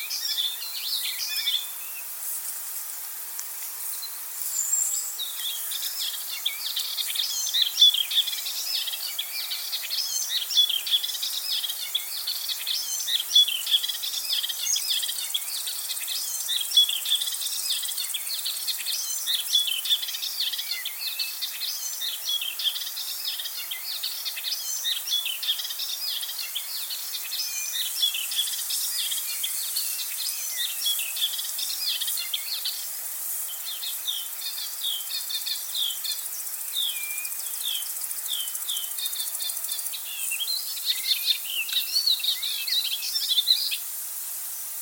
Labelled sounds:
Melodious Warbler (Hippolais polyglotta)
- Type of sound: song